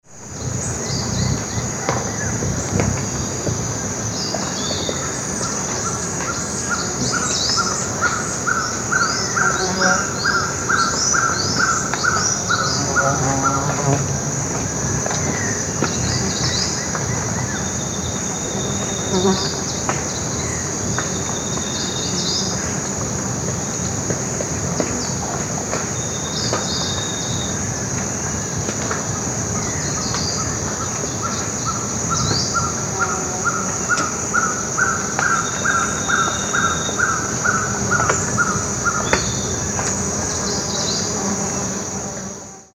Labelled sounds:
Forest Elaenia (Myiopagis gaimardii)
- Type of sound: song
- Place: Morona-Santiago: e-slope Cord. de Cutucú: Uuntsuants, Ecuador
- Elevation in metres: 650
- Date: 2002-01-21 07:45